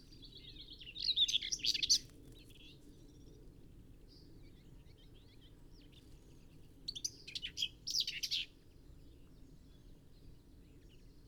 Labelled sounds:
Common Whitethroat (Curruca communis)
- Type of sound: song